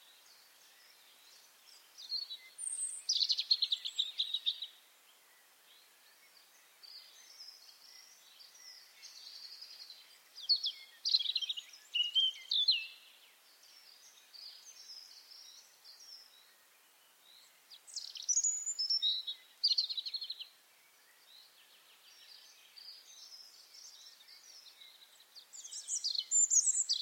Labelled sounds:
European Robin (Erithacus rubecula)
- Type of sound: song